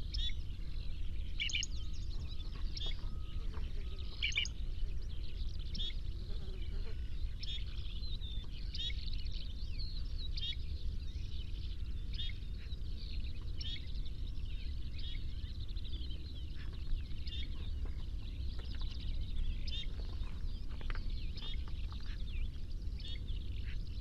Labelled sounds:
Iberian Grey Shrike (Lanius meridionalis)
- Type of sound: song